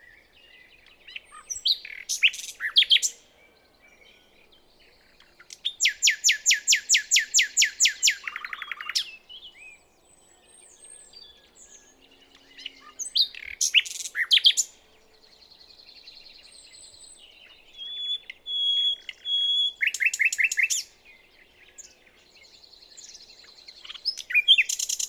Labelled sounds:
Common Nightingale (Luscinia megarhynchos)
- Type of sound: song